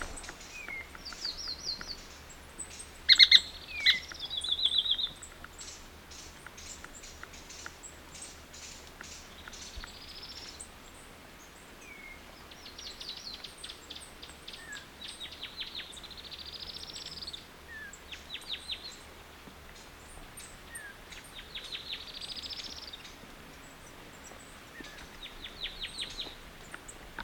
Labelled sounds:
Fulvous Wren (Cinnycerthia fulva)
- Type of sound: call, song
- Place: Corani Forest, Chapare, Departamento de Cochabamba, Bolivia
- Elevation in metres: 2900
- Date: 2021-04-08 16:12